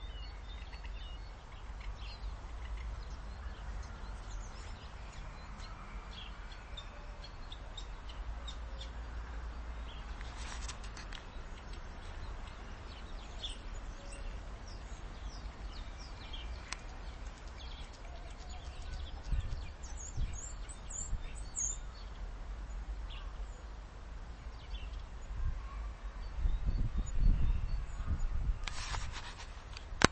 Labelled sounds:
Common Starling (Sturnus vulgaris)
- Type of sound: song
- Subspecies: vulgaris
- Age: adult
- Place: Gmina Kęty (near Kęty), Powiat oświęcimski, Małopolskie, Poland
- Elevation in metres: 280
- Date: 2021-02-26 13:44